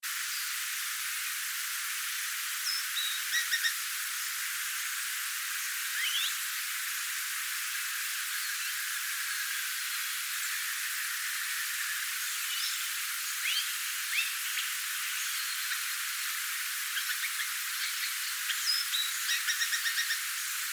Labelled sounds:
Steely-vented Hummingbird (Saucerottia saucerottei)
- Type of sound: song
- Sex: male
- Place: Reserva Natural La Montaña del Ocaso, Quimbaya, Quindío, Colombia
- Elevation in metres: 1000
- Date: 2010-04-25 07:30
- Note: Macho en copa de Inga ornata, en potrero